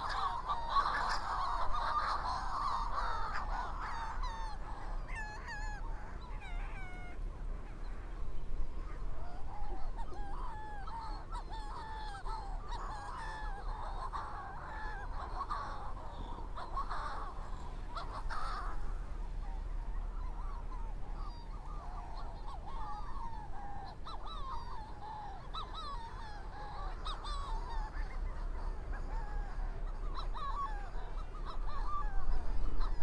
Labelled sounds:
Manx Shearwater (Puffinus puffinus)
- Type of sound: call